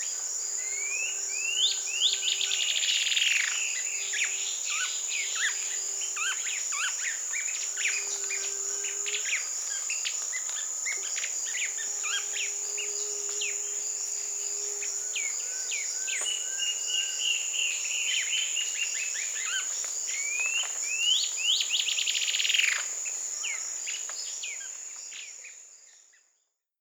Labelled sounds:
Bluish-slate Antshrike (Thamnomanes schistogynus)
- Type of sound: song
- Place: Reserva Natural Palmarí, Rio Javarí, AM, Brazil
- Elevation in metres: 80
- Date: 2018-09-16 09:00